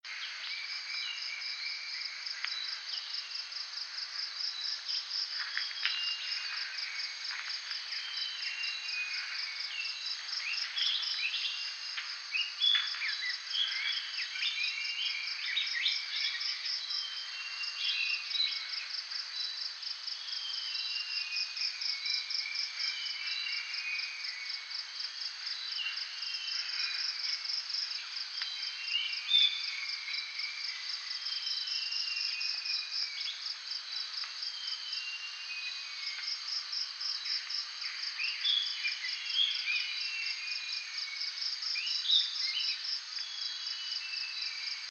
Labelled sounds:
Green-backed Flycatcher (Ficedula elisae)
- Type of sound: subsong
- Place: Panti Bird Sanctuary, Johor, Malaysia
- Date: 2020-03-07 07:33
- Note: Song was quite soft in real life and is amplified. High frequency calls (bulbul like song) from the flycatcher. Constant descending calls are from Moustached Babblers